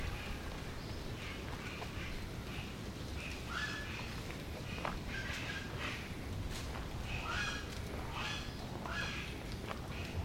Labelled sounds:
Plain Chachalaca (Ortalis vetula)
- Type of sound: alarm call, call
- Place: Reserva del Merendón, Sendero de la Coca Cola. San Pedro Sula, Cortés, Honduras
- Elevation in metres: 360
- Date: 2014-06-22 11:00